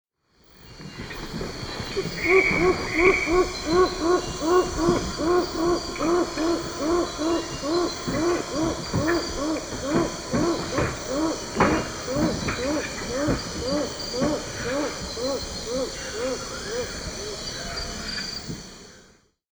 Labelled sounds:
Rufescent Tiger Heron (Tigrisoma lineatum)
- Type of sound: song
- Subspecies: lineatum
- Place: Orellana: 'Yuturi Lodge', s-bank Río Napo, Ecuador
- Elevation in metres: 220